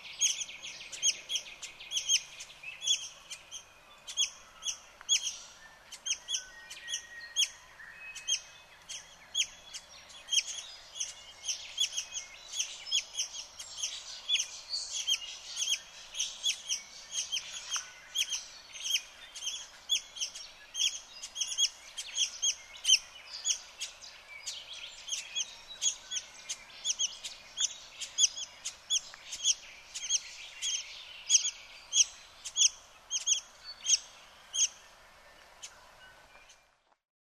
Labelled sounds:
Yellow-tufted Honeyeater (Lichenostomus melanops)
- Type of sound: call